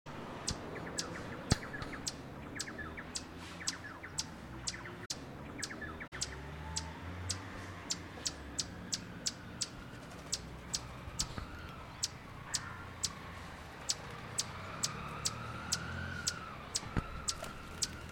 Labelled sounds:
Swallow-tailed Hummingbird (Eupetomena macroura)
- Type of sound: call
- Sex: female
- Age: adult
- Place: Foz do Iguaçu, Foz do Iguaçu, Paraná, Brazil
- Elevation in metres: 180
- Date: 2020-05-16 16:30